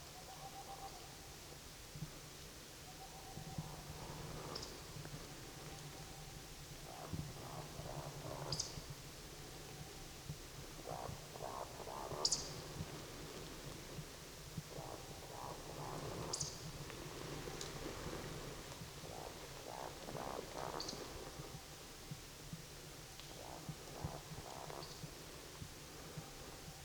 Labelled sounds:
Eurasian Woodcock (Scolopax rusticola)
- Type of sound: flight call, song
- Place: Les Piards, Jura, Bourgogne-Franche-Comté, France
- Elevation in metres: 950
- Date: 2021-03-24 19:00